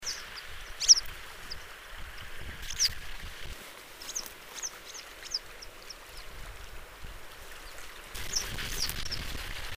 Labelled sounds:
Western Yellow Wagtail (Motacilla flava)
- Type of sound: call
- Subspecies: thunbergi
- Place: Latvia
- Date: 2011-04-23 10:53
- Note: call by sitting 3 birds on migration and in 00:36 in the flight